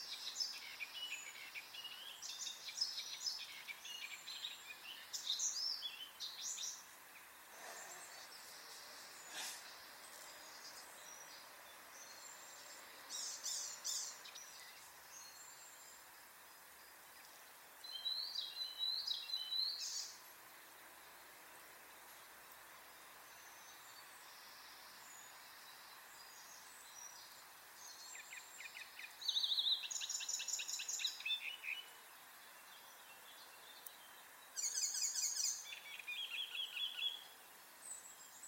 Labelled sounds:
Icterine Warbler (Hippolais icterina)
- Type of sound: song